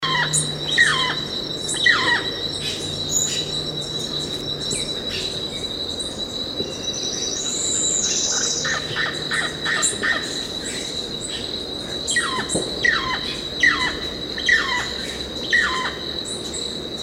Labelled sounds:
Southern Mealy Amazon (Amazona farinosa)
- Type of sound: call
- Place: Las Cruces Biological Station, San Vito Cotobrus, Puntarenas, Costa Rica
- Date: 2008-12-06 17:44